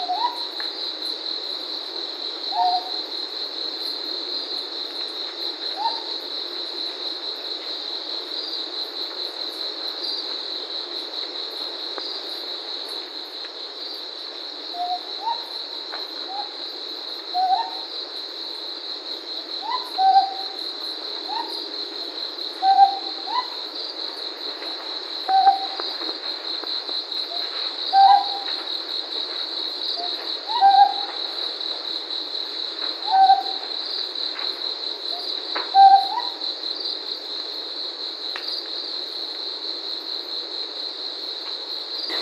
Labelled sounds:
Ryukyu Scops Owl (Otus elegans)
- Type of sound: song